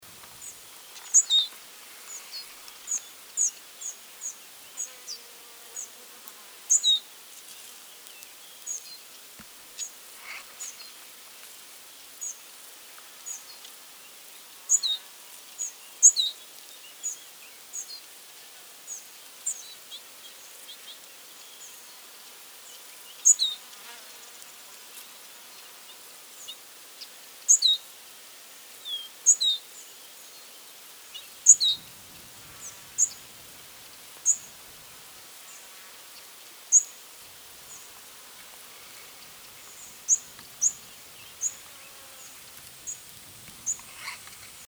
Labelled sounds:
Corsican Finch (Carduelis corsicana)
- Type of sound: call
- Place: Perda Liana, Sardegna, Italy
- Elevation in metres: 1200
- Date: 2018-08-08